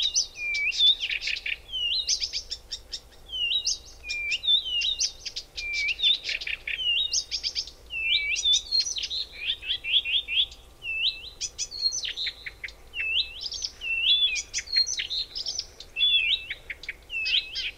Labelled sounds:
Blyth's Reed Warbler (Acrocephalus dumetorum)